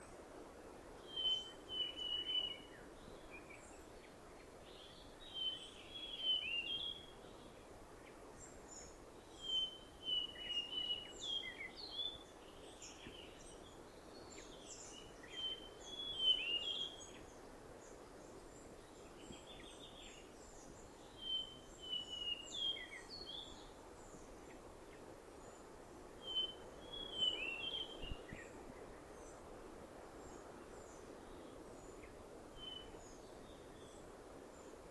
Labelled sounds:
Brown Scrub Robin (Cercotrichas signata)
- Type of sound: song
- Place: Butterworth (near KwaGcaleka), Amatole, Eastern Cape, South Africa
- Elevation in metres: 90
- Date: 2015-06-15 08:30
- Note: In coastal forest south west of air strip